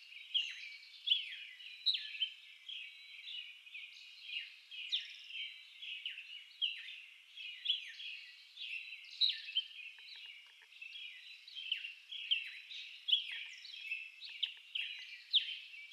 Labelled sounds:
Hepatic Tanager (Piranga hepatica)
- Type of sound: song